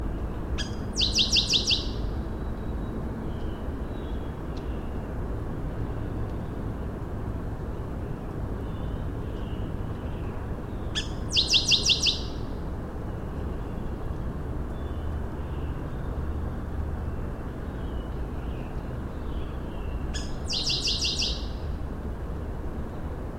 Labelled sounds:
Canyon Towhee (Melozone fusca)
- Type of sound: song
- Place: Mx, Distrito Federal, Lomas de Bezares, Calle Colina, Mexico
- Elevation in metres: 2400
- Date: 2015-06-14 06:00
- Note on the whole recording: still dark. Wildtronics with mic amplification